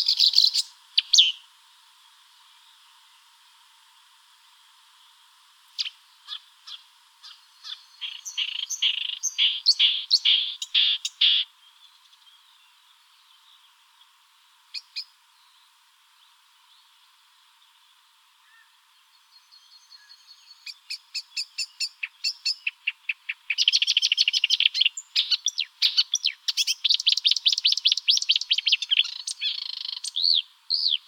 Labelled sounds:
Marsh Warbler (Acrocephalus palustris)
- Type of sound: song